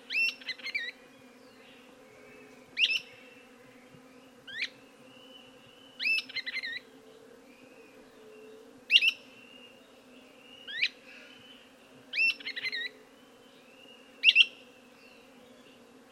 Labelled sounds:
Nutting's Flycatcher (Myiarchus nuttingi)
- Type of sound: dawn song